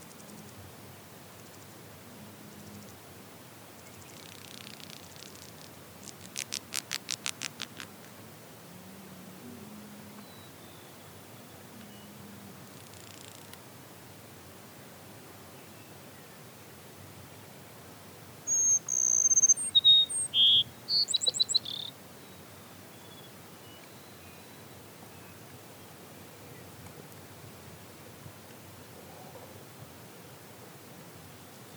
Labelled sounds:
Cassin's Sparrow (Peucaea cassinii)
- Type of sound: song